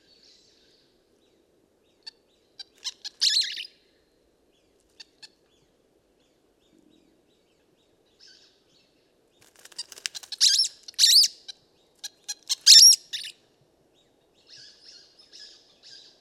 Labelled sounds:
Sulphur-bellied Flycatcher (Myiodynastes luteiventris)
- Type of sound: call